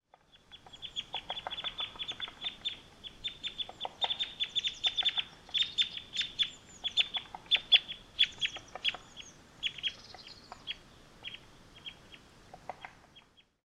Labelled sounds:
Parrot Crossbill (Loxia pytyopsittacus)
- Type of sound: flight call
- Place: Degersjön, Umeå Municipality, Västerbottens län, Sweden
- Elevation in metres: 50
- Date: 2024-03-10 12:00
- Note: SNR 50dB (ISO/ITU). Call type N21